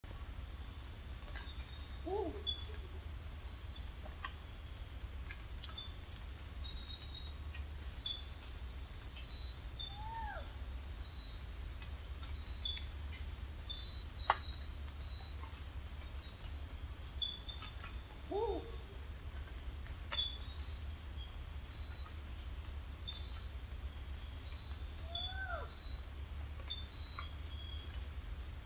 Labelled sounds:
Black-banded Owl (Strix huhula)
- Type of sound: call
- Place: Centro de Investigación y Conservación de Río Los Amigos (CICRA), Peru
- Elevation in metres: 260
- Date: 2018-05-30 05:00